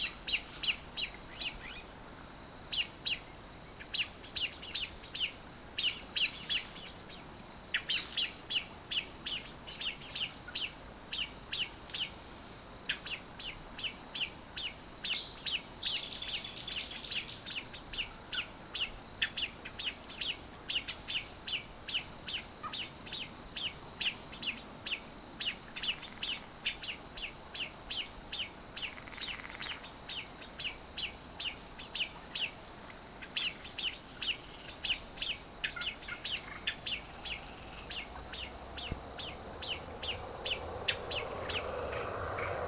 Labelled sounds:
Common Blackbird (Turdus merula)